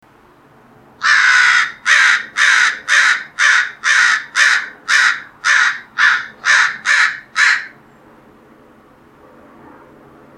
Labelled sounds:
American Crow (Corvus brachyrhynchos)
- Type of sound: call
- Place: 2310 North Wygant Street, North Portland, Multnomah County, Oregon, United States
- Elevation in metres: 60
- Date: 2018-07-10 16:43